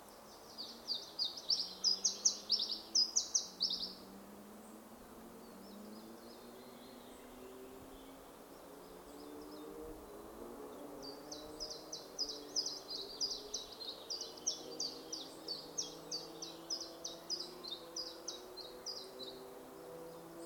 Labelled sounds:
Iberian Chiffchaff (Phylloscopus ibericus)
- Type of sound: song
- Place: Farley Moor, Derbyshire, England, United Kingdom
- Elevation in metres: 300
- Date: 2021-04-25 14:05
- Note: Bird found a few days ago. Found in a coniferous managed woodland on the edge of moorland